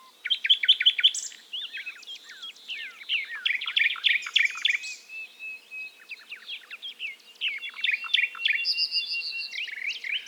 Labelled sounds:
Common Nightingale (Luscinia megarhynchos)
- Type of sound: song